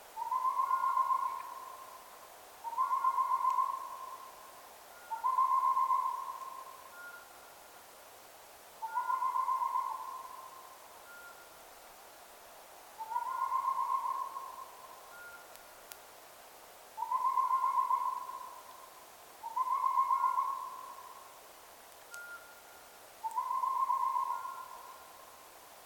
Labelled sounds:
Boreal Owl (Aegolius funereus)
- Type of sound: song
- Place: Gmina Radków (near Kudowa-Zdrój), kłodzki, Województwo dolnośląskie, Poland
- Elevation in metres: 750
- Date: 2019-04-20 20:45